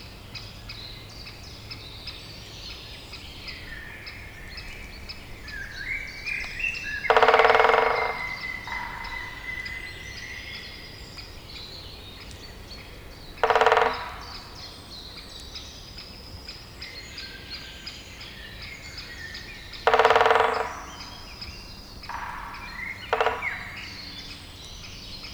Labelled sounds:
Great Spotted Woodpecker (Dendrocopos major)